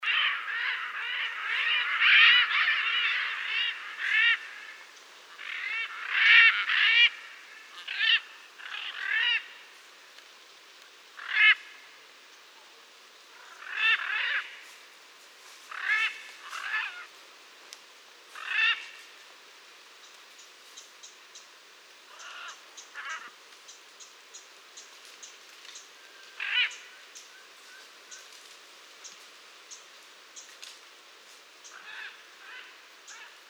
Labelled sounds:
Military Macaw (Ara militaris)
- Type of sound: call
- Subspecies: mexicanus
- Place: Rancho Santa Barbara, Sonora, Mexico
- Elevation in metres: 1100
- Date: 2016-03-22 10:01
- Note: pair launching off of a cliff; Arroyo Santa Barbara; formerly A. m. sheffleri (van Rossem from very close to this locale)